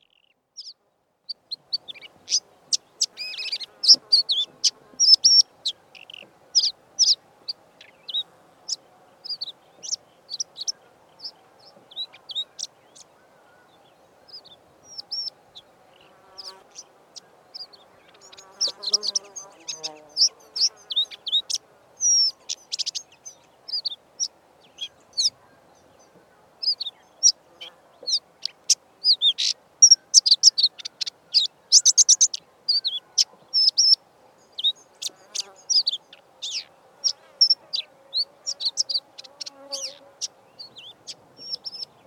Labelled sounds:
Karoo Scrub Robin (Cercotrichas coryphoeus)
- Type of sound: imitation, song
- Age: adult
- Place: Makana Local Municipality (near Makhanda), Sarah Baartman District Municipality, Eastern Cape, South Africa
- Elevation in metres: 600
- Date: 2022-10-23 07:30
- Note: Bird seen singing from the top of a small Acacia tree on a warm still spring morning. Flies were buzzing around while I was recording. This bird mimics a Diederik Cuckoo and then a Pin-tailed Whydah in this sound clip